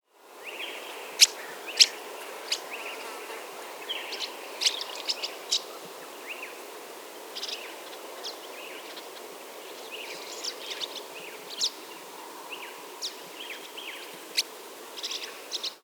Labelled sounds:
Tree Martin (Petrochelidon nigricans)
- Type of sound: call
- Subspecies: nigricans
- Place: Lune River, Huon Valley Council, Tasmania, Australia
- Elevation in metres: 50
- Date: 2020-11-18 08:00